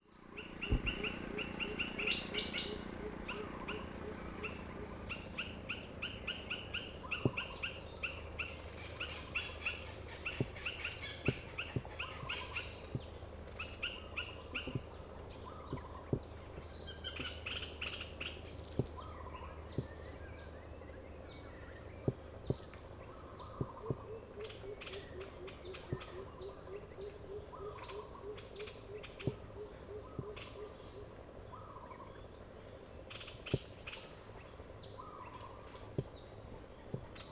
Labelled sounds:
Stripe-throated Bulbul (Pycnonotus finlaysoni)
- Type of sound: call
- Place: Dong Nai, Tân Phú, Đồng Nai, Vietnam
- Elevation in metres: 120
- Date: 2019-12-26 08:00
- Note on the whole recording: Agitated calls of one bird seen feeding on berries in tree on edge of track near Headquarters. Also Greater Coucal and Zebra Dove